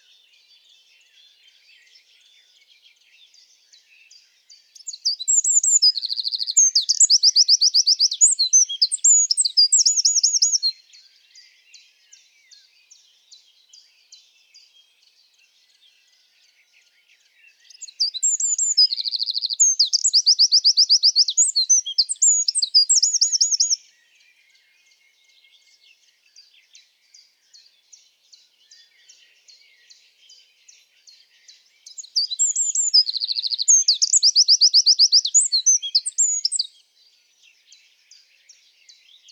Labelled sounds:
Eurasian Wren (Troglodytes troglodytes)
- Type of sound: song